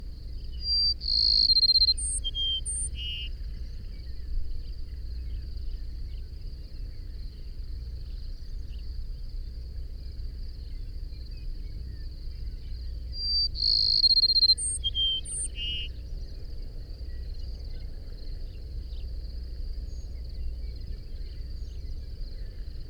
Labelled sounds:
Cassin's Sparrow (Peucaea cassinii)
- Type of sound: song
- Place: Smoky Valley Ranch s. of Oakley, Logan County, Kansas, United States
- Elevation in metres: 850
- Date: 2018-06-24 08:19